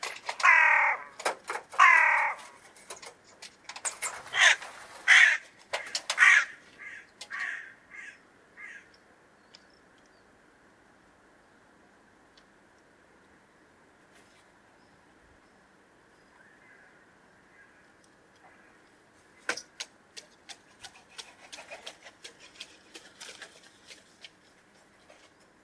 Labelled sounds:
Hooded Crow (Corvus cornix)
- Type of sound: call, duet
- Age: adult
- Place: Berlin-Kreuzberg, Germany
- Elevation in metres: 40
- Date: 2022-07-26 08:06
- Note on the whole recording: Adult and juvenile Hooded crows while foraging. Urban enviroment with maple, poplar, basswood and plane trees, and also some bushes and lawns. Feeding place covered with gravel. WS853. Gain: 0 dB; NR: -6 dB; LPF: No; HPF: No. 18°C, light wind sw, overcast. Bird ID verified by automatic wildlife camera